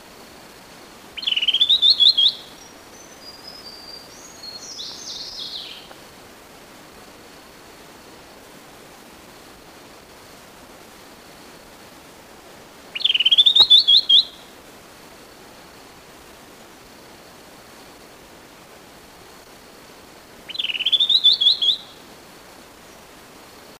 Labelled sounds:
Grey-bellied Wren-Babbler (Spelaeornis reptatus)
- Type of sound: song